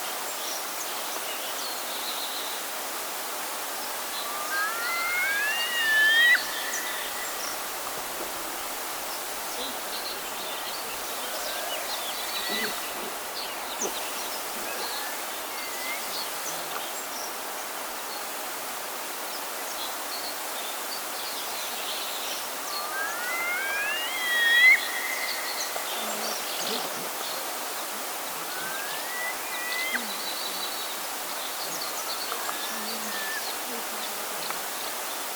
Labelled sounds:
Altai Snowcock (Tetraogallus altaicus)